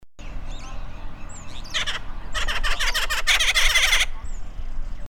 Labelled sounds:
Stresemann's Bushcrow (Zavattariornis stresemanni)
- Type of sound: call
- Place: near Yabello, Ethiopia
- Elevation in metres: 1500
- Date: 2012-11-18 15:30